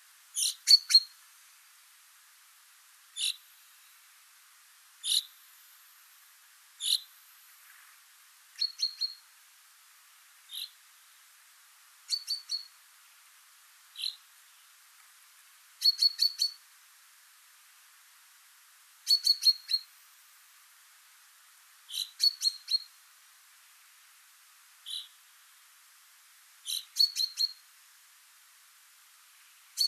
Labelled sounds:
Common Chaffinch (Fringilla coelebs)
- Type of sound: call